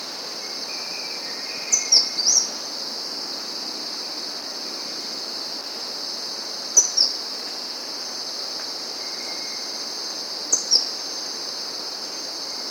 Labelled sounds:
Lemon-throated Leaf Warbler (Phylloscopus cebuensis)
- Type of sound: call
- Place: Pagbilao, Quezon, Calabarzon, Philippines
- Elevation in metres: 170
- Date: 1985-03-29 07:30
- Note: One bird in lower storey of primary forest